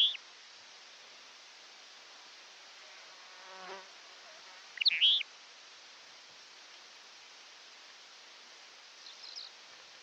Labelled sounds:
Rudd's Lark (Heteromirafra ruddi)
- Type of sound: song